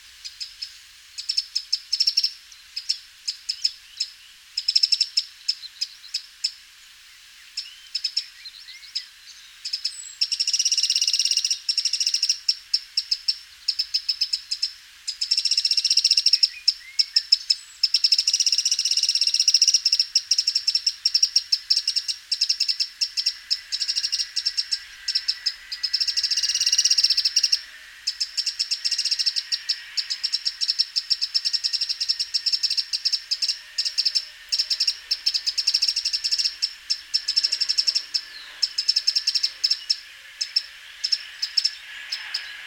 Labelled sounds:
Eurasian Wren (Troglodytes troglodytes)
- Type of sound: alarm call
- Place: Toulouse, Haute-Garonne, Occitanie, France
- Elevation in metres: 140
- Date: 2018-03-28 10:22